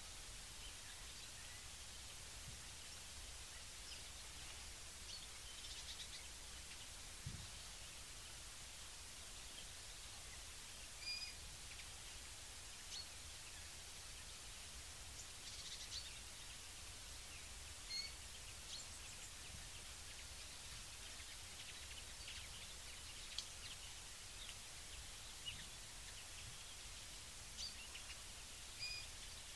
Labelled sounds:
Common Linnet (Linaria cannabina)